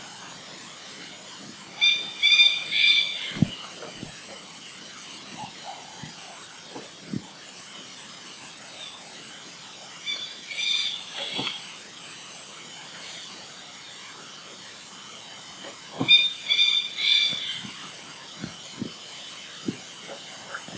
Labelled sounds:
Coqui Francolin (Campocolinus coqui)
- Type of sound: call
- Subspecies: coqui
- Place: Mabusa, Nkangala, Mpumalanga, South Africa
- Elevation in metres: 1300
- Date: 2014-10-19 08:15
- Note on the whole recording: 2 birds calling each side of the road